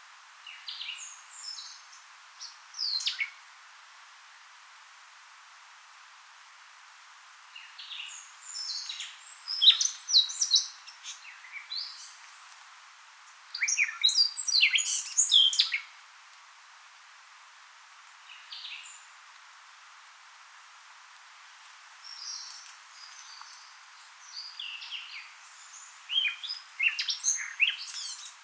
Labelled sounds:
Mountain Thornbill (Acanthiza katherina)
- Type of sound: song